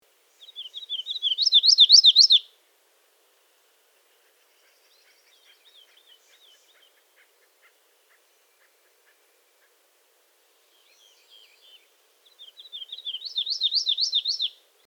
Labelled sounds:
Painted Whitestart (Myioborus pictus)
- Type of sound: song
- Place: Boot Springs, Big Bend National Park, Brewster Co., Texas, United States
- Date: 2009-05-18 09:45